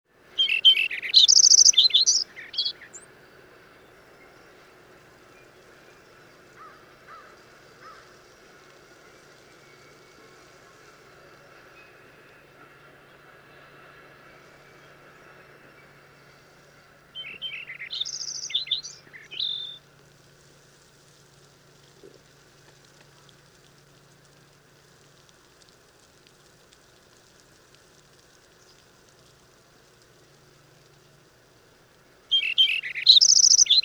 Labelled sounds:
Lincoln's Sparrow (Melospiza lincolnii)
- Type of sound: song
- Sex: male
- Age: adult
- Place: Nisga'a, Kitimat-Stikine, British Columbia, Canada
- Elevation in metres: 80
- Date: 2003-06-11 08:00
- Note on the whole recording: Sennheiser mic. mono recording with Marantz recorder